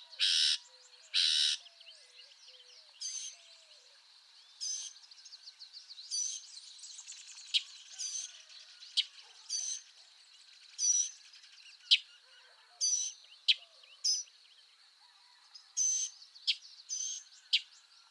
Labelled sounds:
Northern Mockingbird (Mimus polyglottos)